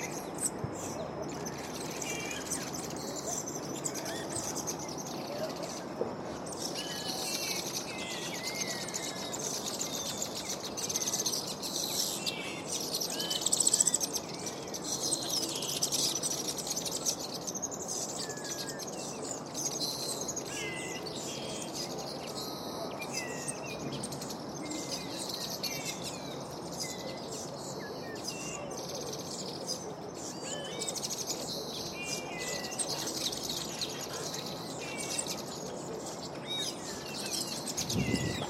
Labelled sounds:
Thick-billed Weaver (Amblyospiza albifrons)
- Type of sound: call
- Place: Grahamstown, Western District, Eastern Cape, South Africa
- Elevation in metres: 550
- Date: 2017-02-02 16:30
- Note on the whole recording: Recorded at a colony of these weavers where they were nesting in bulrushes in mid summer